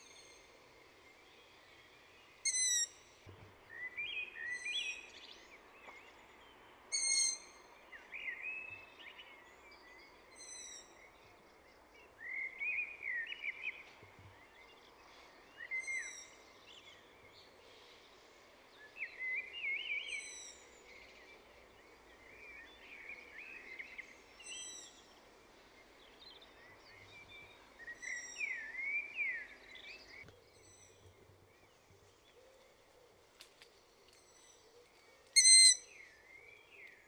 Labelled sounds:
Long-eared Owl (Asio otus)